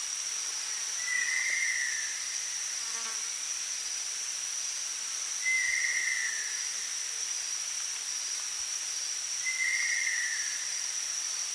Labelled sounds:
Little Tinamou (Crypturellus soui)
- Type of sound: song